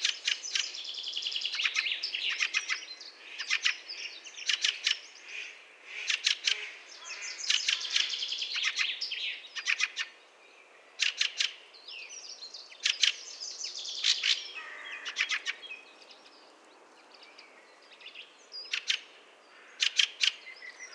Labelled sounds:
Fieldfare (Turdus pilaris)
- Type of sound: song